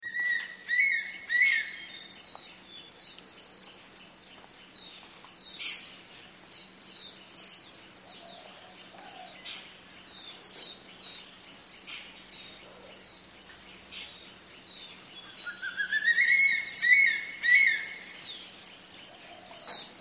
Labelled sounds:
Crested Serpent Eagle (Spilornis cheela)
- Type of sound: call
- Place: Hazarikhil Wildlife Sanctuary, Chittagong District, Chittagong Division, Bangladesh
- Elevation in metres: 70
- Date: 2019-11-29 12:30